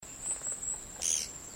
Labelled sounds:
Japanese Pygmy Woodpecker (Yungipicus kizuki)
- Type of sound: flight call
- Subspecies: nigrescens
- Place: Kunigami, Okinawa Prefecture, Japan
- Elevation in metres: 300
- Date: 2014-08-10 08:00